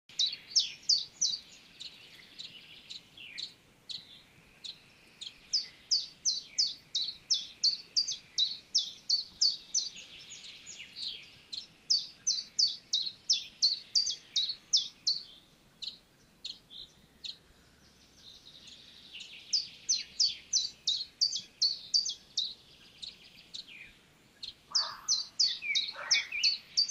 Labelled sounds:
Common Chiffchaff (Phylloscopus collybita)
- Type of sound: song
- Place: Oder-Spree (near Tauche), Brandenburg, Germany
- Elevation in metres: 70
- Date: 2016-06-11 05:05